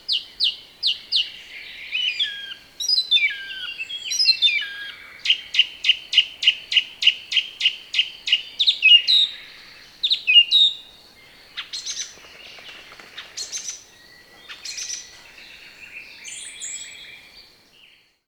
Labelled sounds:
Song Thrush (Turdus philomelos)
- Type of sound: song